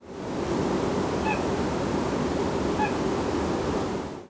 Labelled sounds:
Eurasian Coot (Fulica atra)
- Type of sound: nocturnal flight call
- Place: Santa Maria, Mato Santo Espírito(near Tavira), Tavira, Faro, Portugal
- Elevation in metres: 30
- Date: 2020-04-24 00:18